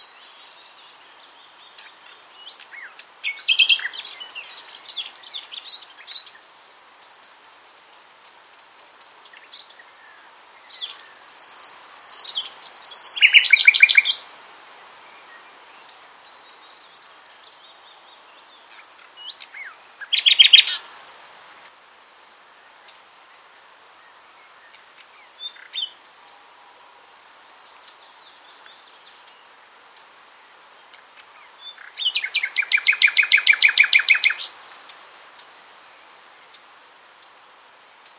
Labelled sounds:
Common Nightingale (Luscinia megarhynchos)
- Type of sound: song